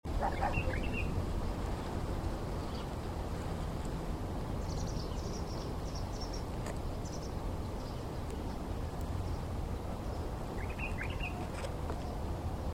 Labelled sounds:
White-eared Bulbul (Pycnonotus leucotis)
- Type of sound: call, dog
- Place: Abdali Farms, Kuwait
- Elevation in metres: 30
- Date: 2014-01-08 10:30